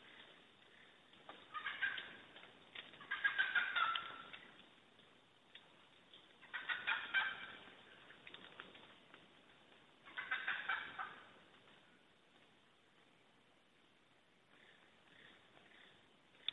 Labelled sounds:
Red-throated Caracara (Ibycter americanus)
- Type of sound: song